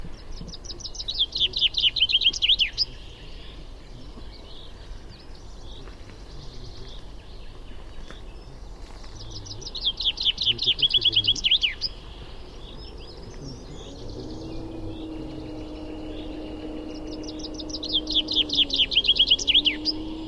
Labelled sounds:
Common Chaffinch (Fringilla coelebs)
- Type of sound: human voice, song
- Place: Prieuré de Marcevol, Arboussols, Pyrénées-Orientales, Occitanie, France
- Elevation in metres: 550
- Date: 2017-05-29 09:00